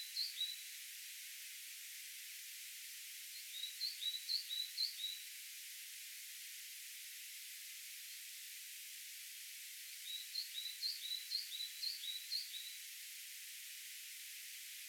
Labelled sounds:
Coal Tit (Periparus ater)
- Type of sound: song